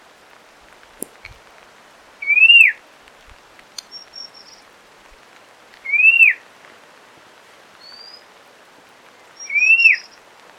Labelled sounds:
Chestnut-crowned Laughingthrush (Trochalopteron erythrocephalum)
- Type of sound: song
- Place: Pangolakha WLS, East Sikkim, Sikkim, India
- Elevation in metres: 2500
- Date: 2019-09-30 09:42